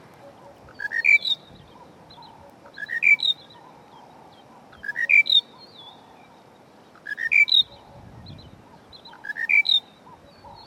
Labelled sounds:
Monotonous Lark (Mirafra passerina)
- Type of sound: call
- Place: Grahamstown, Western District, Eastern Cape, South Africa
- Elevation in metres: 480
- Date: 2017-11-19 07:30